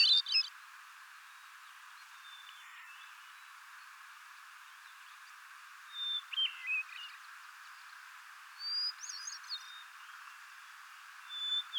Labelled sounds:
Hermit Thrush (Catharus guttatus)
- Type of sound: song